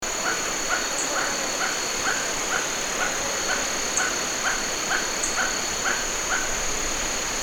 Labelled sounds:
Emerald Toucanet (Aulacorhynchus prasinus)
- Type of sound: song
- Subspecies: prasinus
- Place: Quetzal Camp, El Triunfo, Chiapas, Mexico
- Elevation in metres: 2000
- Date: 2015-03-13 17:57